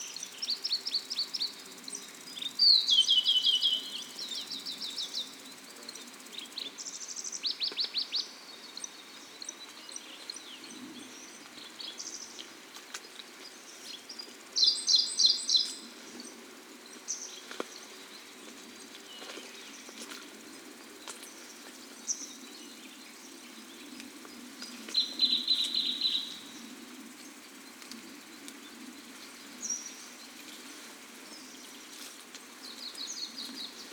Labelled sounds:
Pallas's Leaf Warbler (Phylloscopus proregulus)